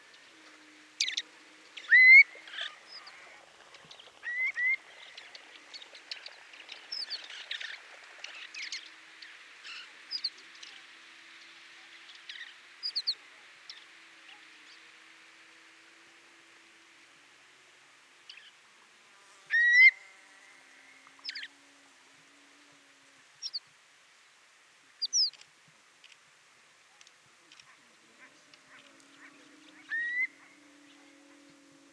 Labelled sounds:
Eurasian Curlew (Numenius arquata)
- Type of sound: flight call
- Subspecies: orientalis
- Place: Durgun, Khovd, Mongolia
- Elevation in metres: 1200
- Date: 2022-09-03 09:00